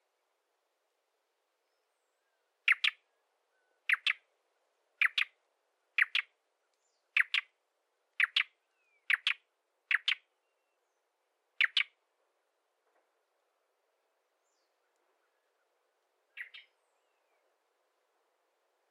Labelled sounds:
Plain-tailed Wren (Pheugopedius euophrys)
- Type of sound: call, duet
- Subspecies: euophrys
- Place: Calacali (near Quito), Distrito Metropolitano de Quito, Pichincha, Ecuador
- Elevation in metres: 2800
- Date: 2016-01-26 09:00